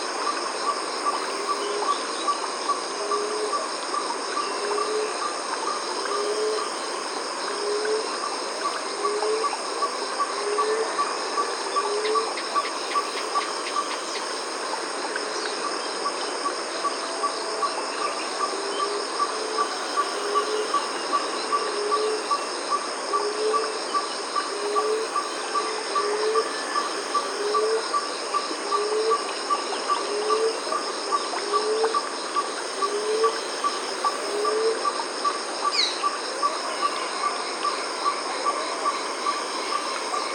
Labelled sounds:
White-breasted Waterhen (Amaurornis phoenicurus)
- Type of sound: song